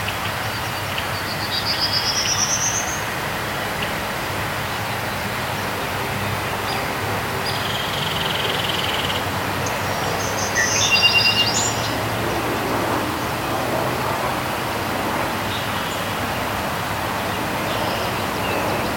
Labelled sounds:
Prairie Warbler (Setophaga discolor)
- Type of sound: song
- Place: Hawk Rise Sanctuary (near Linden), Union County, New Jersey, United States
- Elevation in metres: 0
- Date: 2020-05-11 07:00